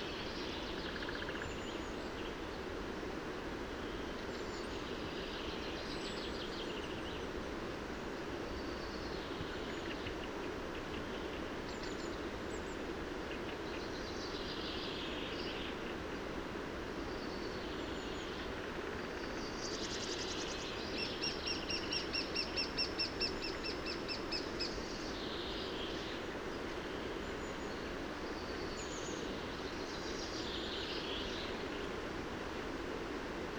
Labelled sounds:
Lesser Spotted Woodpecker (Dryobates minor)